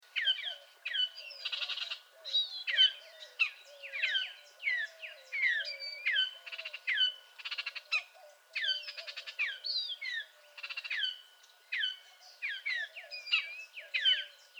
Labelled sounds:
Bullock's Oriole (Icterus bullockii)
- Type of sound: call
- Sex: male, uncertain
- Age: adult, uncertain
- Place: Portal, Arizona, United States
- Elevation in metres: 1400
- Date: 2020-06-25 17:21
- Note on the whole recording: multiple bird song-call fest, in canopy of 12-15 m elm tree, brought to a stop by the passage of a Cooper's Hawk; resumed at a lower level shortly thereafter; includes an adult male, apparently the primary bird vocalizing, and I can't tell age and sex of the others except not adult males; this type of call-song phrase vocalizing has occurred several times recently; intervals shortened to remove partial annotations at 1:20 (26 seconds) and 1:51 (15 seconds)